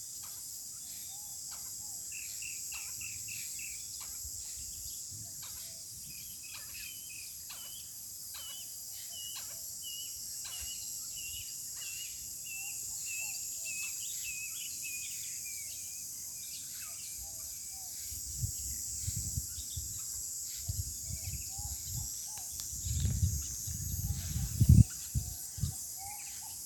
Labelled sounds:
White-browed Crake (Poliolimnas cinereus)
- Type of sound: alarm call